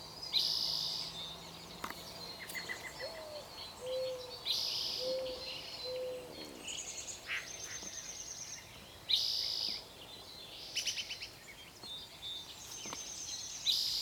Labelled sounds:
Yellow-breasted Chat (Icteria virens)
- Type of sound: song
- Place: Watsonville, Santa Cruz County, California, United States
- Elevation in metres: 20
- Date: 2016-04-24 07:30
- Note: 80% cloud cover, Beaufort 0, 57 F